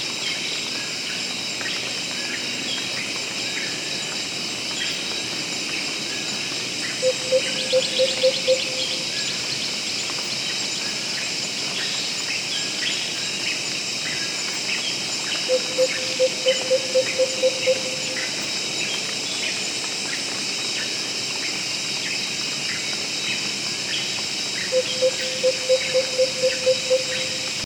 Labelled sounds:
Red-crowned Barbet (Psilopogon rafflesii)
- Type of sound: song